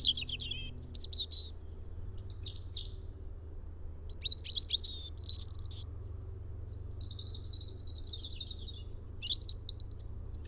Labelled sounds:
European Robin (Erithacus rubecula)
- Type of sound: song